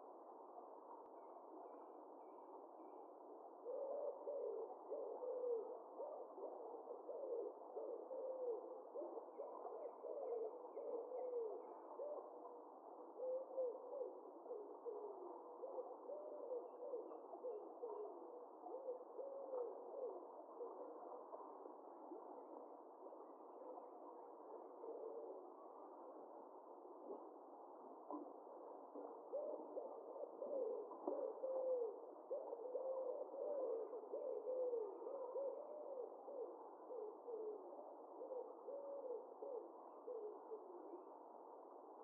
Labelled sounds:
Common Wood Pigeon (Columba palumbus)
- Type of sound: song